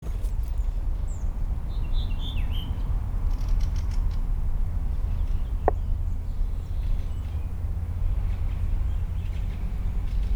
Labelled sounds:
Olive-backed Pipit (Anthus hodgsoni)
- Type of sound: call
- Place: Noyabrsk, Gorod Noyabr'sk, Yamalo-Nenetskiy, Russian Federation
- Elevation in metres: 100
- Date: 2018-05-28 08:00